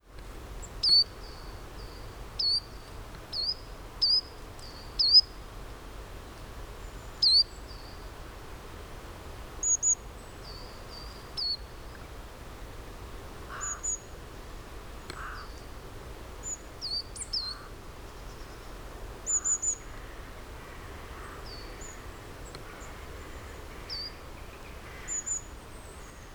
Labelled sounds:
Coal Tit (Periparus ater)
- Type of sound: call
- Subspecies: britannicus
- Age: adult
- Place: Great Britain (near Bawsey), Norfolk, England, United Kingdom
- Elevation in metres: 10
- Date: 2020-12-12 09:00